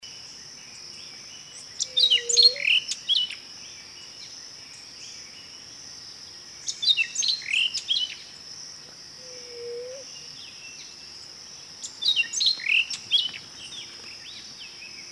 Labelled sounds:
White-tipped Dove (Leptotila verreauxi)
- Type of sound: song
- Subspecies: verreauxi
- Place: Magdalena: San Lorenzo ridge, Sierra Nevada de Santa Marta, Colombia
- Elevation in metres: 1200
- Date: 2007-02-25 07:00